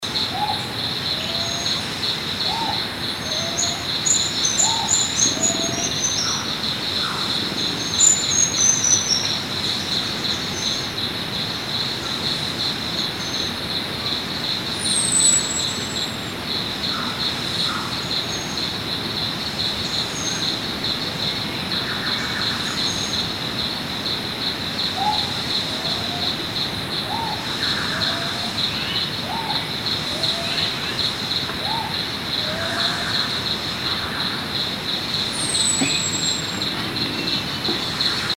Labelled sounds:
Rufous Fantail (Rhipidura rufifrons)
- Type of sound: s also this species?)
- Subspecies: russata
- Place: Baranaigasi Ridge, Makira 900 song, song (wheens at 15 and, Solomon Islands
- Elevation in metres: 30
- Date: 2006-12-04 06:30